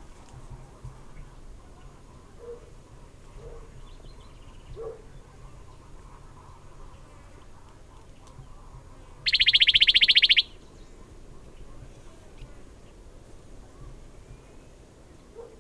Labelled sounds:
Mangrove Vireo (Vireo pallens)
- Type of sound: call